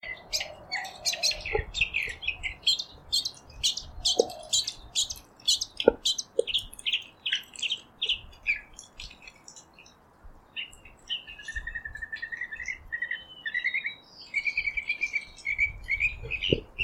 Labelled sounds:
Northern Mockingbird (Mimus polyglottos)
- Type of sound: song
- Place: Davis, Yolo County, California, United States
- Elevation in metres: 10
- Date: 2018-03-15 09:00
- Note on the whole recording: intimating Calif Ground-squirrel, Northern Flicker, House Sparrow, Eurasian Starling, American Robin, Black Phoebe, Western Kingbird, Calif Scrub-Jay, Killdeer, Greater Yellowlegs, Yellow-billed Magpie